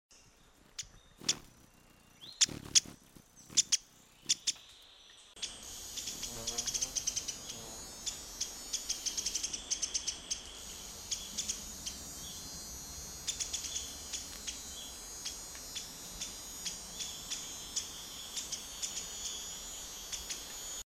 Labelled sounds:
Bronze-tailed Plumeleteer (Chalybura urochrysia)
- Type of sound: call
- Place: Altos del Torreón, Altos de Cerro Azul, Panama
- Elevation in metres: 800
- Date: 2011-02-04
- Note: Inspecting recordist then feeding